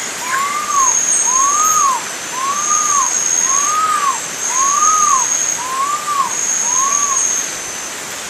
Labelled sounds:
Crane Hawk (Geranospiza caerulescens)
- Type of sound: call
- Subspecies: gracilis
- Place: ESEC de Murici, Murici-AL, Alagoas, Brazil
- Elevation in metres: 600
- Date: 2022-01-11 7:31